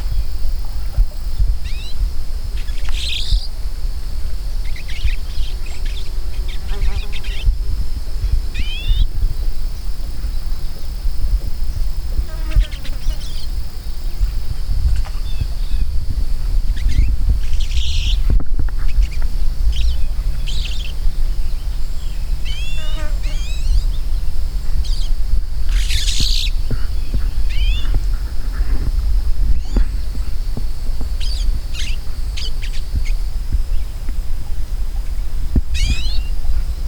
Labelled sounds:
Pine Siskin (Spinus pinus)
- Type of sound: flight call